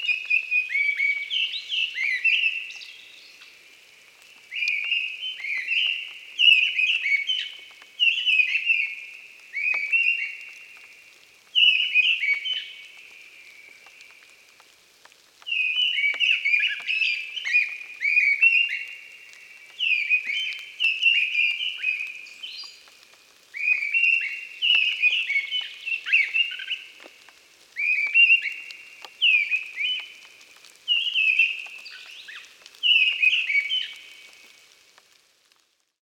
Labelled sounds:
Mistle Thrush (Turdus viscivorus)
- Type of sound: song